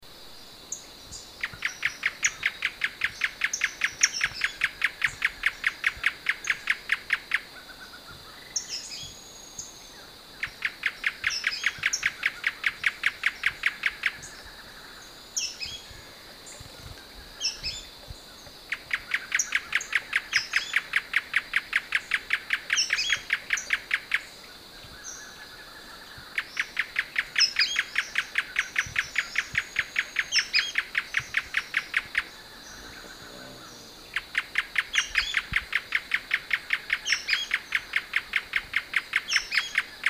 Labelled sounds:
Serra Antwren (Formicivora serrana)
- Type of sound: song
- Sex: female
- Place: Reserva Feliciano Miguel Abdala, Brazil
- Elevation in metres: 400
- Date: 2015-08-11 08:30